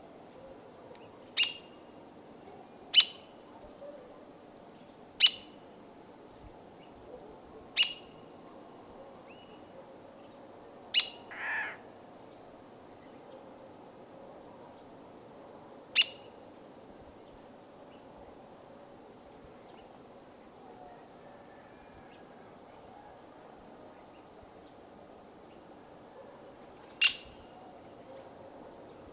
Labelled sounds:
Squirrel Cuckoo (Piaya cayana)
- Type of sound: call